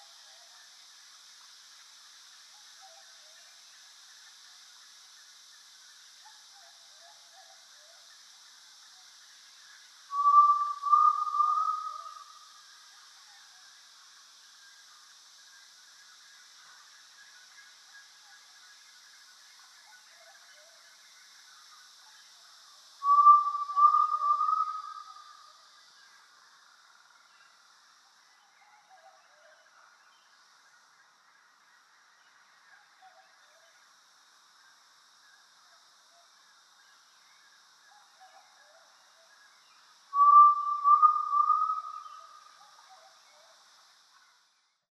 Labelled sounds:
Undulated Tinamou (Crypturellus undulatus)
- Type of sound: song